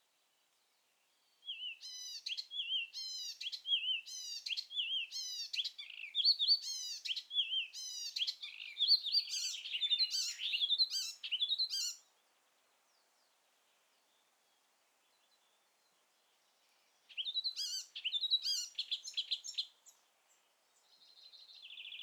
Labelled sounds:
Icterine Warbler (Hippolais icterina)
- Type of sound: song